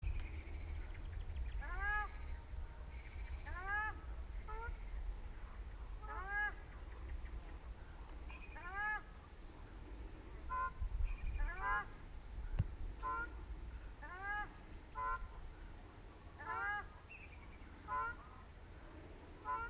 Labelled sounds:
Ruddy Shelduck (Tadorna ferruginea)
- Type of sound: duet
- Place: Eğirdir, Eğirdir, Isparta, Turkey
- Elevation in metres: 900
- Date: 2021-04-22 15:00